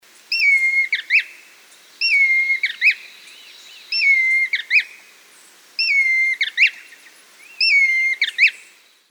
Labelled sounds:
Rufous-tailed Attila (Attila phoenicurus)
- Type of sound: call
- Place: Intervales State Park. Carmo road, Brazil
- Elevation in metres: 800
- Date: 2003-02-12 07:42
- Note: Montane forest. After playback. These are calls A and B in our DVD-ROM 'Birds of Brazil'